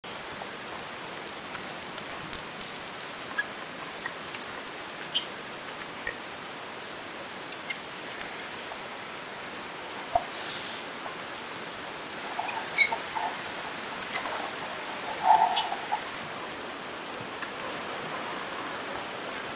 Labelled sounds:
Versicolored Emerald (Chrysuronia versicolor)
- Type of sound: song
- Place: PE Intervales, Ribeirao Grande, São Paulo, Brazil
- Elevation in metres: 950
- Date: 2018-09-12 7:49